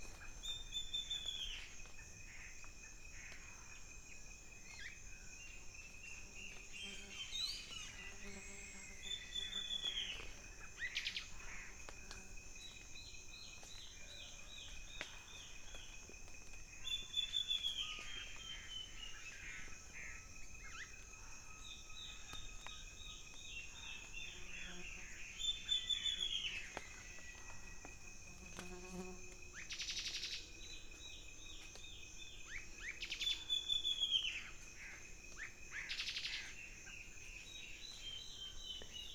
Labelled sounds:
Pink-throated Becard (Pachyramphus minor)
- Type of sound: song